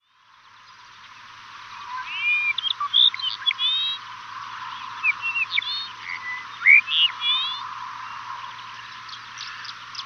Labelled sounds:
Dupont's Lark (Chersophilus duponti)
- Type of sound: song
- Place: Zaida, Morocco
- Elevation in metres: 1500
- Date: 2013-03-22 9:00